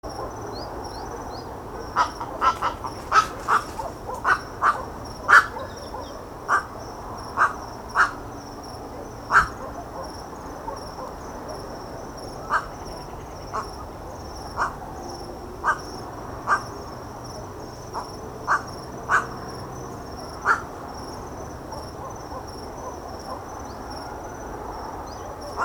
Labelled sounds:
Black-crowned Night Heron (Nycticorax nycticorax)
- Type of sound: call
- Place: Yashkul', Yashkulsky District, Republic of Kalmykia, Russian Federation
- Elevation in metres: -10
- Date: 2023-09-11 19:00